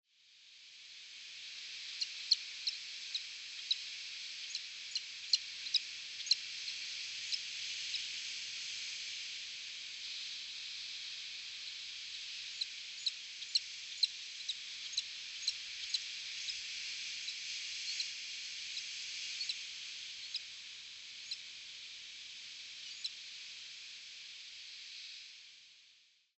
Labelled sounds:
Peregrine Falcon (Falco peregrinus)
- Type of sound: flight call
- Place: Isla de el Hierro (near Villa de Valverde), Santa Cruz de Tenerife, Canarias, Spain
- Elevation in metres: 160
- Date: 2021-04-03 05:30